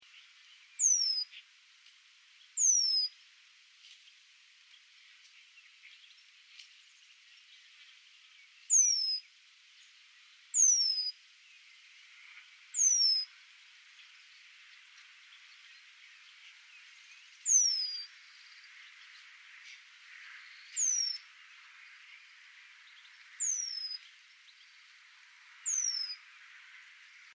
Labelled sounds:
Eurasian Penduline Tit (Remiz pendulinus)
- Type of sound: call
- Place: Albatàrrec, Lleida, Catalonia, Spain
- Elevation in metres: 150
- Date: 2013-03-10 12:15
- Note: adult perched